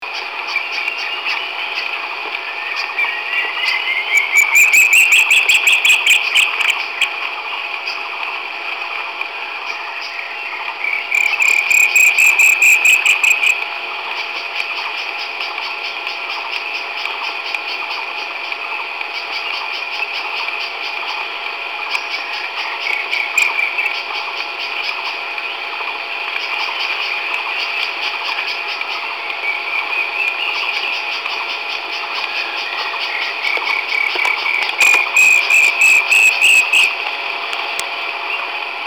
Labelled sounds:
Square-tailed Drongo-Cuckoo (Surniculus lugubris)
- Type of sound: call
- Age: adult
- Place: Sumprabum (near Hpunrang), Myitkyina, Kachin, Myanmar
- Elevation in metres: 240
- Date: 2009-02-05 11:00